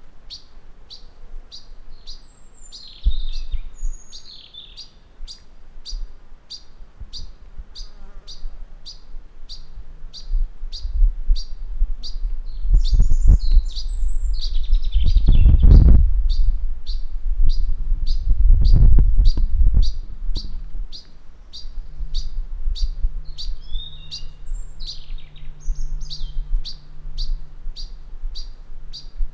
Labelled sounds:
European Pied Flycatcher (Ficedula hypoleuca)
- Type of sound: alarm call